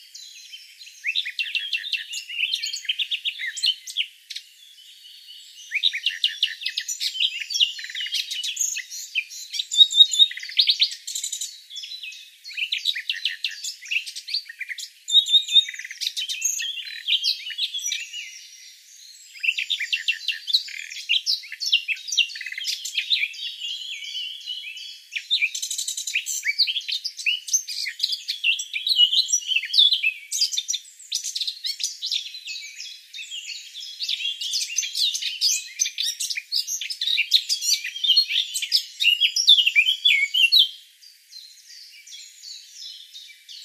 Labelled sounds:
Eurasian Blackcap (Sylvia atricapilla)
- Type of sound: song